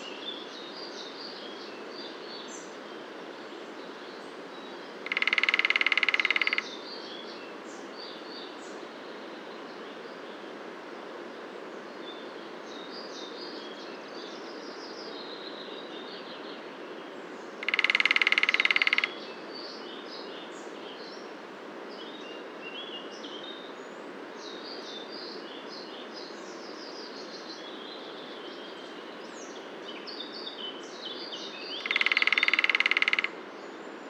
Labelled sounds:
Lesser Spotted Woodpecker (Dryobates minor)
- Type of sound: drumming